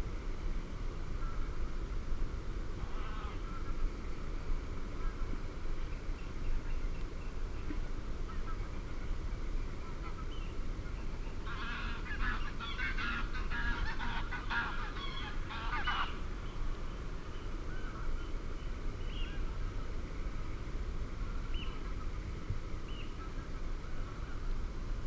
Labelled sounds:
Greylag Goose (Anser anser)